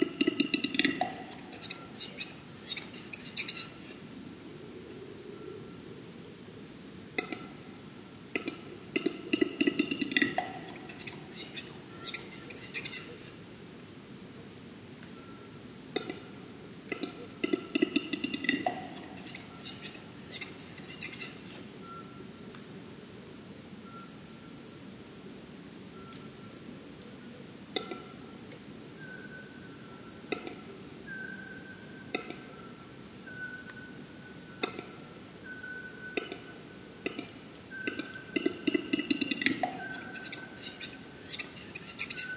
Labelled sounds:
Western Capercaillie (Tetrao urogallus)